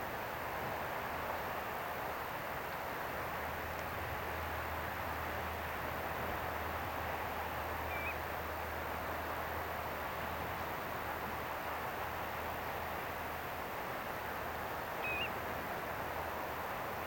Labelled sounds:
Common Ringed Plover (Charadrius hiaticula)